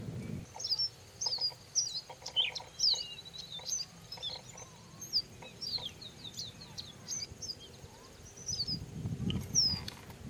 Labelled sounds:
Pearly-bellied Seedeater (Sporophila pileata)
- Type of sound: song
- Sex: male
- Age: adult
- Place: Piscicultura - Goiânia, Goiânia, Goiás, Brazil
- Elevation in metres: 700
- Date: 2022-11-26 9:55
- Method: in the hand